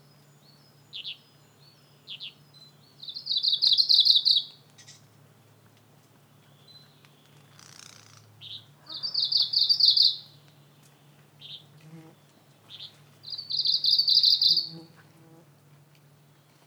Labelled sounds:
Japanese Leaf Warbler (Phylloscopus xanthodryas)
- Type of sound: song